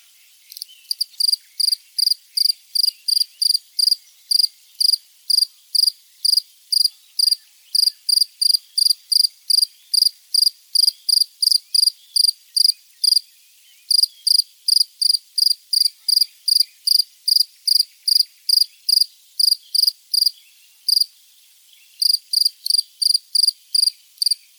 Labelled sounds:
Field Cricket (Gryllus campestris)
- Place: Białowieża Forest, Poland
- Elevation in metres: 150
- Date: 2007-05-24 06:00